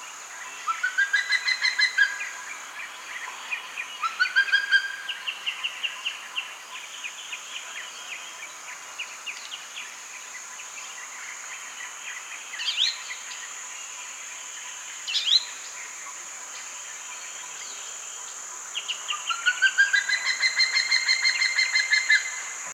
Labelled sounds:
Crowned Eagle (Stephanoaetus coronatus)
- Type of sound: call